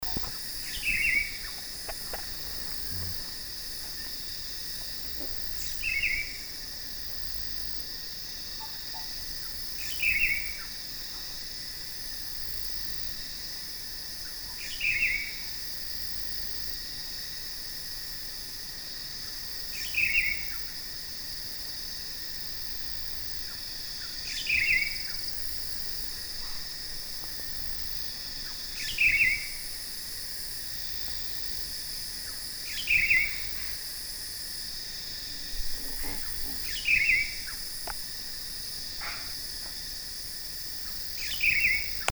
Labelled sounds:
Northern Golden Bulbul (Hypsipetes longirostris)
- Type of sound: call
- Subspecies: harterti
- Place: Kokolomboi, Peleng - site 2 above village, Indonesia
- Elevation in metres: 800
- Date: 2011-06-28 11:00
- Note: [altitude approximate]